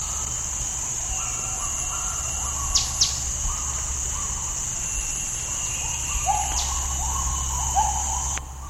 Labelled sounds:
Purple-naped Sunbird (Kurochkinegramma hypogrammicum)
- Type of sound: call
- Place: Sungai Wain Protection Forest, East Kalimantan, Borneo, Indonesia
- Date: 2001-12-22
- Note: Previously published on AVoCet as AV5206. Certainty: 100%. ID determined by: not specifically indicated; recordist normally sees birds recorded and indicates if any question. GPS: xeno-canto